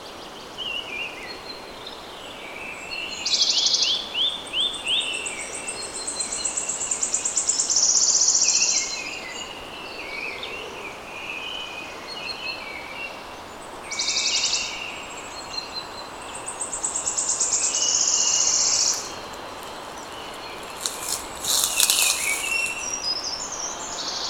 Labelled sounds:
Wood Warbler (Phylloscopus sibilatrix)
- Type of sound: song
- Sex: male
- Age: adult
- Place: Arrondissement de Poitiers (near Vouillé), Vienne, Nouvelle-Aquitaine, France
- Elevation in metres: 140
- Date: 2021-04-10 19:00